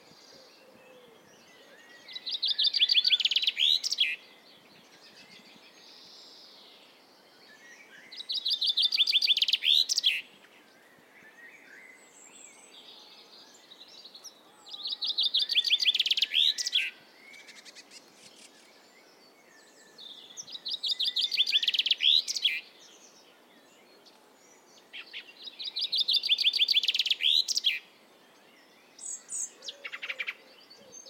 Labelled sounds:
Common Chaffinch (Fringilla coelebs)
- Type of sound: song
- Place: Chelmsford, Essex, England, United Kingdom
- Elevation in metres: 50
- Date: 2016-05-14 06:30